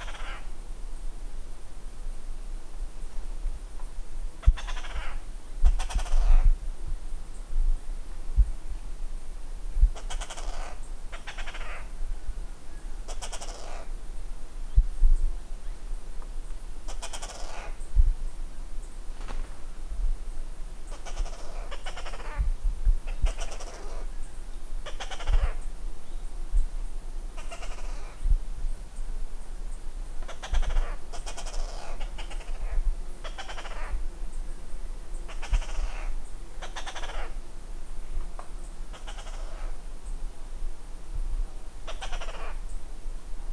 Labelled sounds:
Squirrel Cuckoo (Piaya cayana)
- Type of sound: Courtship